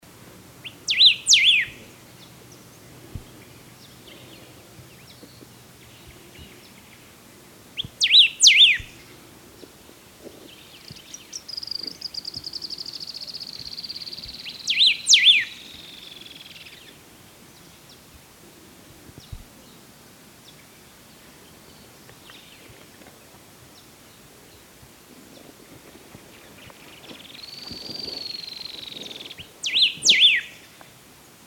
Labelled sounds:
Golden-billed Saltator (Saltator aurantiirostris)
- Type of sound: song
- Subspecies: aurantiirostris
- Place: Salta: El Churcal, Tin Tin, PN Cardones, Argentina
- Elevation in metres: 2855
- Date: 2019-11-18 07:25